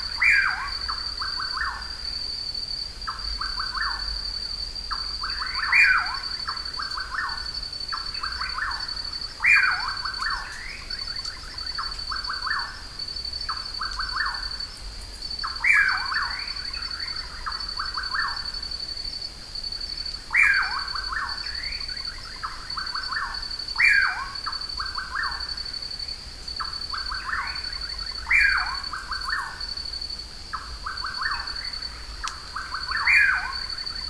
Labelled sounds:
Pauraque (Nyctidromus albicollis)
- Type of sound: song